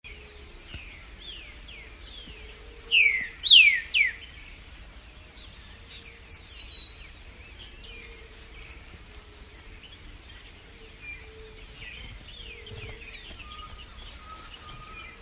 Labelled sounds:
Green-winged Saltator (Saltator similis)
- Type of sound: song
- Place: Parque Nacional Chaco, Chaco, Argentina
- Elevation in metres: 80
- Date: 2016-11-04 06:30
- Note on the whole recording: Singing from about 15ft away in dense understory of Chaco gallery forest. Another Green-winged Saltator is countersinging with it in the background. Amplified with Audacity